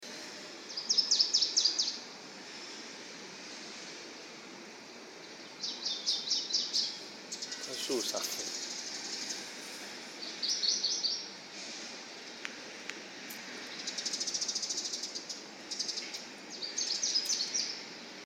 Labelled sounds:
Dusky Warbler (Phylloscopus fuscatus)
- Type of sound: song
- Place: Peking University Health Science Center, Beijing, China
- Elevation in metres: 50
- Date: 2022-05-22 11:00